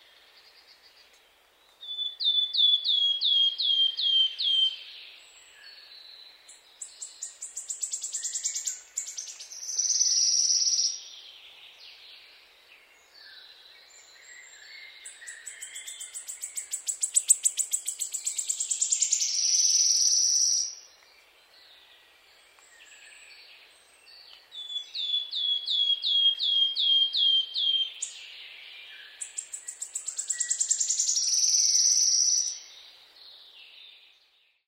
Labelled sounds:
Wood Warbler (Phylloscopus sibilatrix)
- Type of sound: song